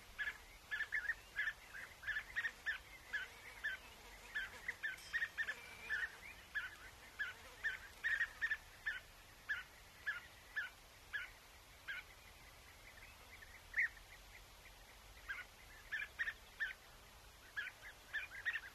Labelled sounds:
European Bee-eater (Merops apiaster)